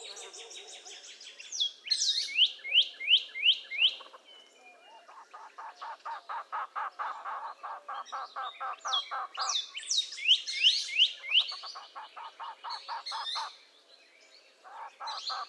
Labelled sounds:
Elegant Trogon (Trogon elegans)